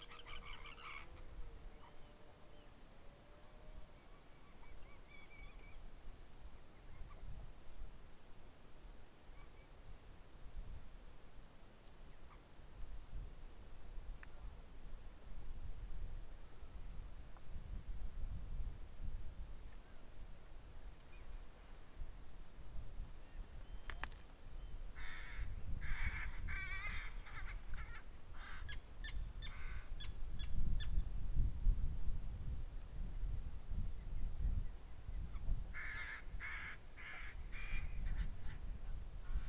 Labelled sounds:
Common Tern (Sterna hirundo)